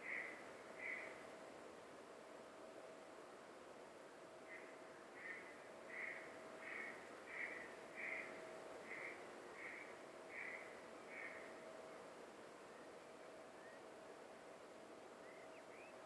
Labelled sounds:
Mallard (Anas platyrhynchos)
- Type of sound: call